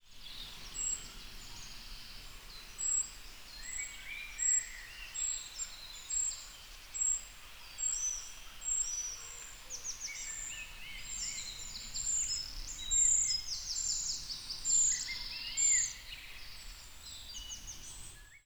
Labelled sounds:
Eurasian Treecreeper (Certhia familiaris)
- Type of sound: call
- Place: Northaw, Herts, United Kingdom
- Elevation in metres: 120
- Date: 2024-03-16 09:11